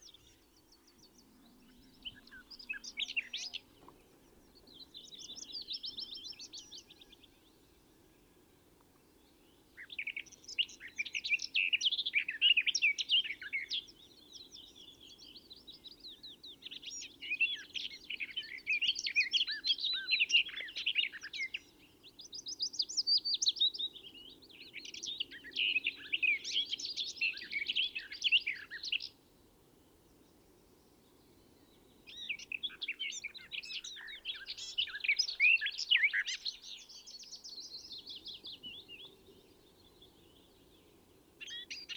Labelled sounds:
Garden Warbler (Sylvia borin)
- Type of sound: song